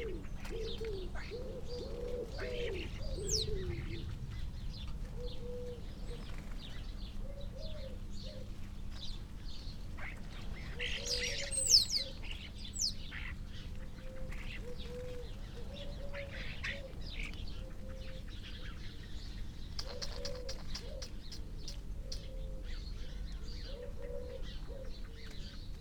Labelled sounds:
Common Starling (Sturnus vulgaris)